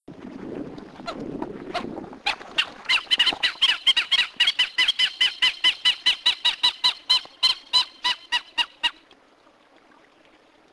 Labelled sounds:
Southern Lapwing (Vanellus chilensis)
- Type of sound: song
- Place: Los Llanos, Apure, Venezuela
- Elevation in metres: 90
- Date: 1995-12-19 00:00